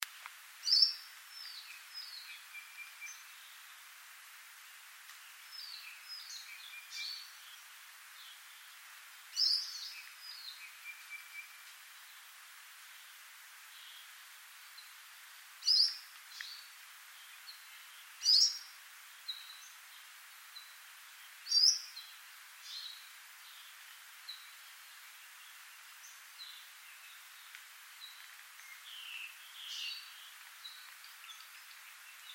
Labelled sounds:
Akekee (Loxops caeruleirostris)
- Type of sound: call
- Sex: male
- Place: Alaka'i Swamp trail, Kaua'i, Hawaii, United States
- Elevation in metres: 1100
- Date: 2015-01-09 09:00
- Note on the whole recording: Male calling as it feed through the tops of the trees. Female also present in area calling, but not on recording. Recorded along alakai swamp trail where the steps have a railing. Pair has been present in this area for a few years